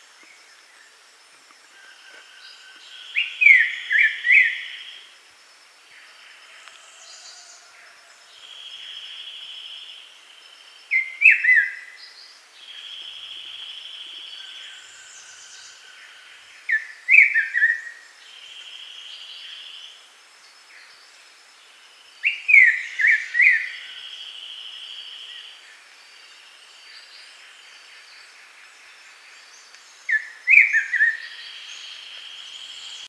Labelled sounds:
Black-throated Grosbeak (Saltator fuliginosus)
- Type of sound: song